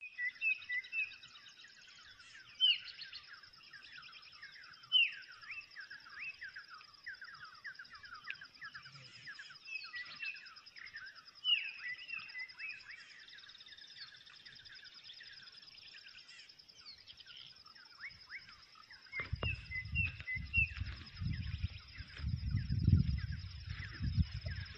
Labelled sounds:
White-browed Scrub Robin (Cercotrichas leucophrys)
- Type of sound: call
- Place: Mandegee farm, oloitoktok, Kenya
- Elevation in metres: 1500
- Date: 2020-11-16 8:59